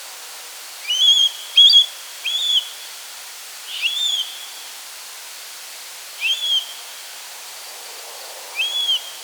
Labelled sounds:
Eurasian Stone-curlew (Burhinus oedicnemus)
- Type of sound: call, flight call
- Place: Tudela (near Ablitas), Navarra, Navarra, Spain
- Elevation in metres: 380
- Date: 2018-07-03 07:00